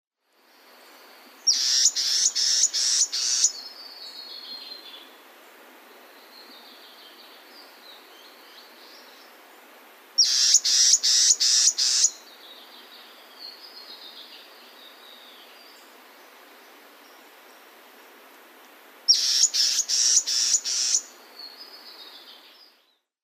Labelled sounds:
Rufous-tailed Antbird (Drymophila genei)
- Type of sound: song
- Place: São José dos Campos-São Paulo, Brazil
- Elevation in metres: 1
- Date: 2011-03-17 10:00